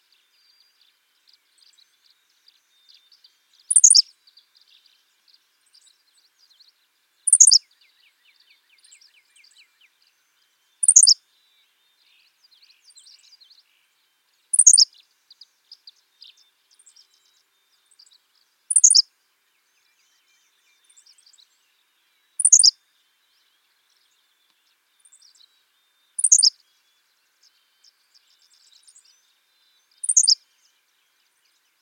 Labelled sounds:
Henslow's Sparrow (Centronyx henslowii)
- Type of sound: song